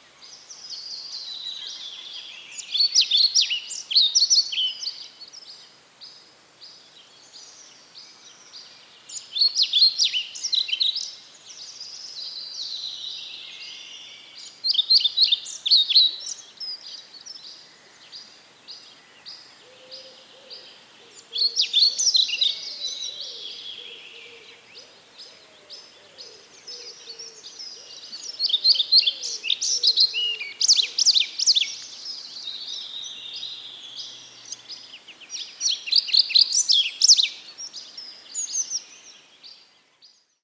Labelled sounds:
European Pied Flycatcher (Ficedula hypoleuca)
- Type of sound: song